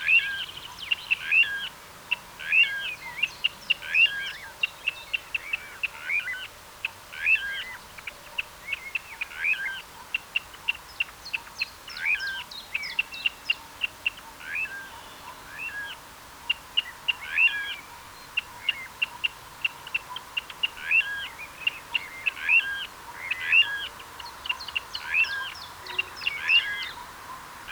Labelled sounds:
Little Ringed Plover (Charadrius dubius)
- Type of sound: call